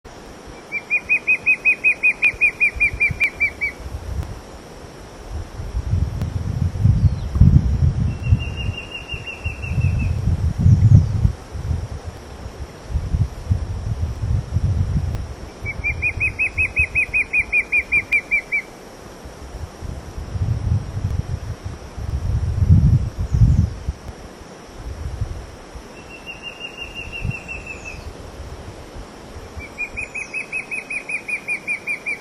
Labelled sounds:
East Amazonian Fire-eye (Pyriglena leuconota)
- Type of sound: song
- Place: Suiza, Manu Road, Peru
- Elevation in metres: 1920
- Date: 2006-04-29 10:00